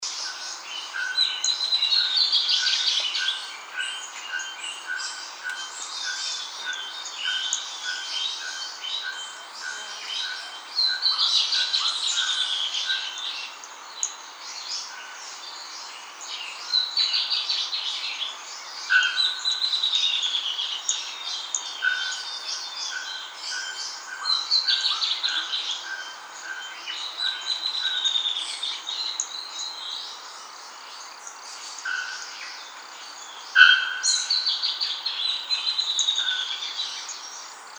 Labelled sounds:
Bertoni's Antbird (Drymophila rubricollis)
- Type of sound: female song, song
- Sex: male
- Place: Serra do Mar State Park. Santa Virgínia, Brazil
- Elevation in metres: 900
- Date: 2001-08-28 10:17
- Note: in bamboo in montane forest - pair